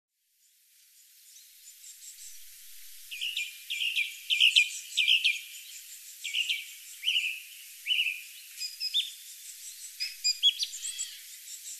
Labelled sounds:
Song Thrush (Turdus philomelos)
- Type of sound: song
- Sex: male
- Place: Laarne, East Flanders, Flemish Region, Belgium
- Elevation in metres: 10
- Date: 2011-05-28 09:00
- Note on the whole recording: Locatie: Kalkendorp, woongebied met tuinen en hofjes